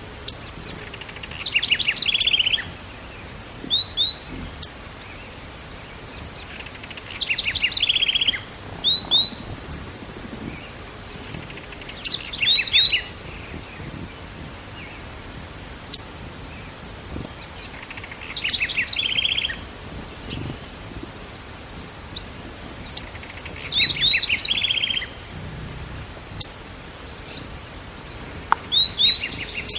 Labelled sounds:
Purple-throated Euphonia (Euphonia chlorotica)
- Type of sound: call